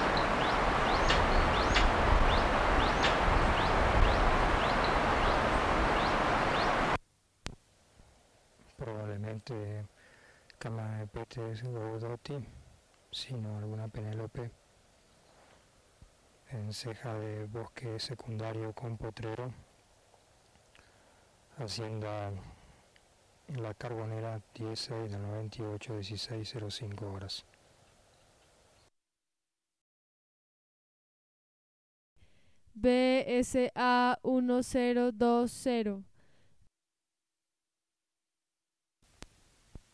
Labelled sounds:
Sickle-winged Guan (Chamaepetes goudotii)